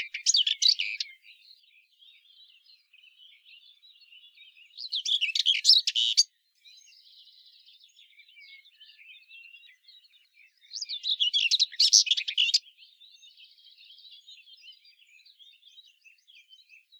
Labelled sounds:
Common Whitethroat (Curruca communis)
- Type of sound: song